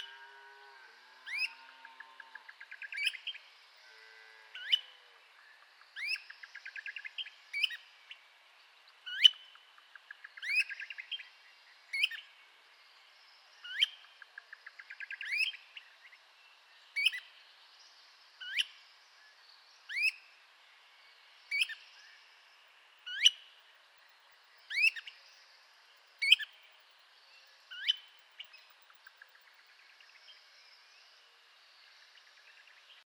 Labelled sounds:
Nutting's Flycatcher (Myiarchus nuttingi)
- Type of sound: dawn song